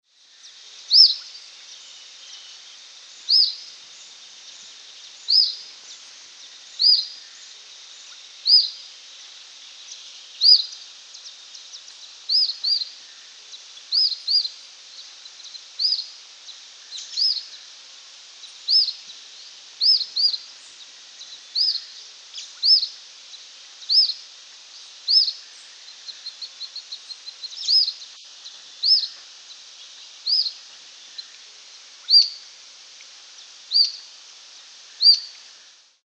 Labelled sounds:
Grey Elaenia (Myiopagis caniceps)
- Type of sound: call
- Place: Acambuco, Tartagal, Salta, Argentina
- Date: 2005-07-10